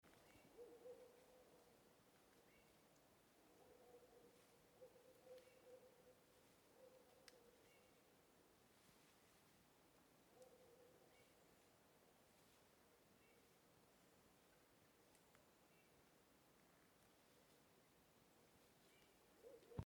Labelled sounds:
Eurasian Bullfinch (Pyrrhula pyrrhula)
- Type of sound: flight call
- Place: Gmina Pszczyna, pszczyński, śląskie, Poland
- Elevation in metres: 260
- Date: 2016-01-01 09:30